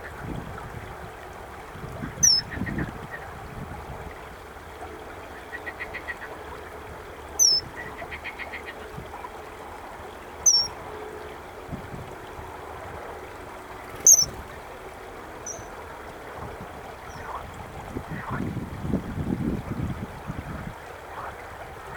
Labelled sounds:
Common Kingfisher (Alcedo atthis)
- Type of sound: call